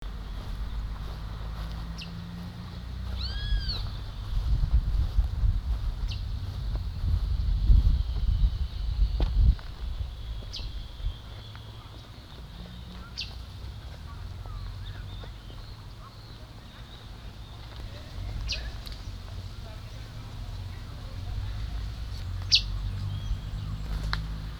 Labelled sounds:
Red Tanager (Piranga flava)
- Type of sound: call
- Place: campus Capão do Leão, UFPel - Capão do Leão, Rio Grande do Sul, Brazil
- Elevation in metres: 15
- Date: 2009-03-06 15:19
- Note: 3 individuals